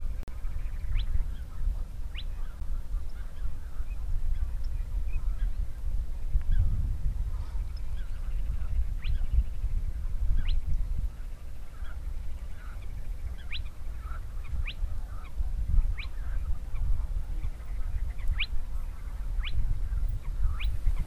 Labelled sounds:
Spotted Crake (Porzana porzana)
- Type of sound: song
- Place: Havelland (near Havelaue), Brandenburg, Germany
- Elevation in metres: 20
- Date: 2014-04-16 21:18